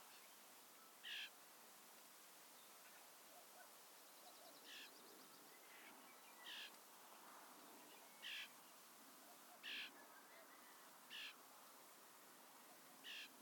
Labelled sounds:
Phainopepla (Phainopepla nitens)
- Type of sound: begging call
- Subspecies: lepida
- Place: Parker, La Paz County, Arizona, United States
- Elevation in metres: 110
- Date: 2019-04-25 09:55